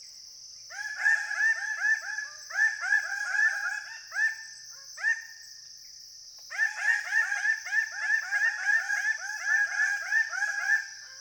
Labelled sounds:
Red Bird-of-paradise (Paradisaea rubra)
- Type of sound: song